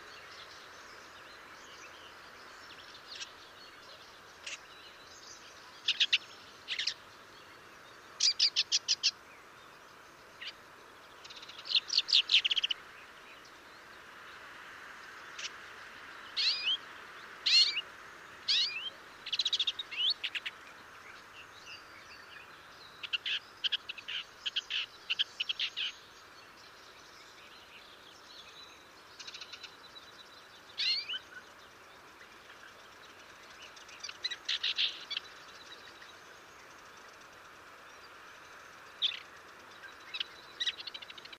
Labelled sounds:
Woodchat Shrike (Lanius senator)
- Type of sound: song